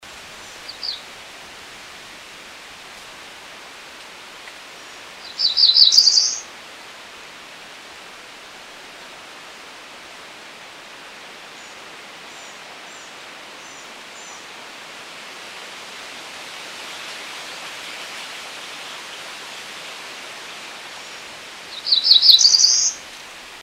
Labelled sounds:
Cerulean Warbler (Setophaga cerulea)
- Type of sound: song
- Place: North Boundry Trail, Oak Ridge, Tennessee, United States
- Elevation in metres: 240
- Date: 2013-05-24 09:30